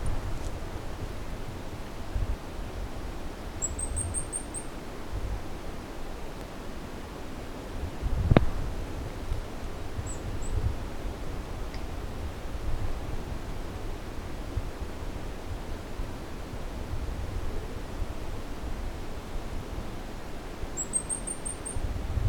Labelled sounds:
Red-banded Fruiteater (Pipreola whitelyi)
- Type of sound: call